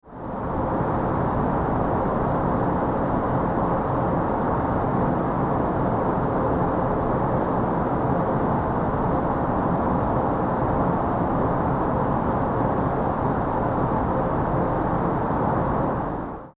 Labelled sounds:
European Robin (Erithacus rubecula)
- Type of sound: flight call, nocturnal flight call
- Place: Pihlajamäki, Helsinki, Uusimaa, Finland
- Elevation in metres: 40
- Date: 2019-10-07 06:05